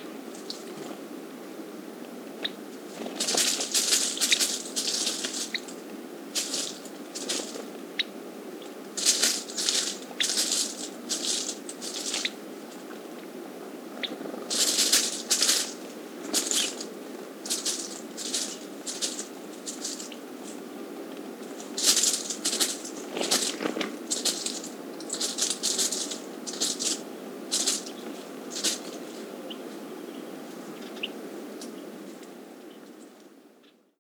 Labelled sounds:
Purple Finch (Haemorhous purpureus)